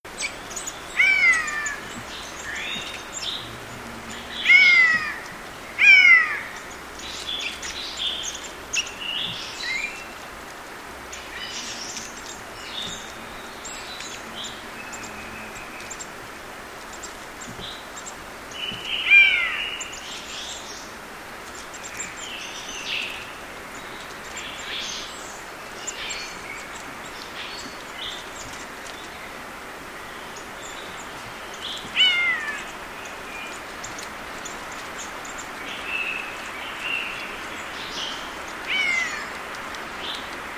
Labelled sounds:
Eurasian Jay (Garrulus glandarius)
- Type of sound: alarm call
- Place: Pansarudden, Uppland, Sweden
- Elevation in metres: 50
- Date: 2015-04-24 09:00
- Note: A bit unusual sounding call for a Jay. Jays (Garrulus glandarius) seen and heard in the vicinity. I can no longer tell for sure if this is a Jay, but I seem to have assumed/known that is was so when it was recorded